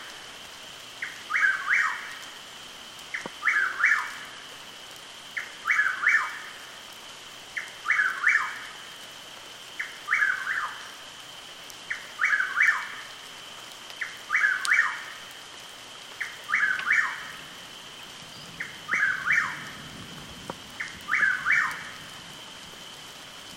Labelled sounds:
Chuck-will's-widow (Antrostomus carolinensis)
- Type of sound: call
- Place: Savannah, Chatham, Georgia, United States
- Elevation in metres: 9
- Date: 2013-06-10 21:00
- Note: Late in the breeding season for this species to be vocalizing in this area. Unseen, but sounded high in a large Live Oak tree, (Quercus virginiana) on my property. The recording was boosted to -6.dB. The background is a gentle rain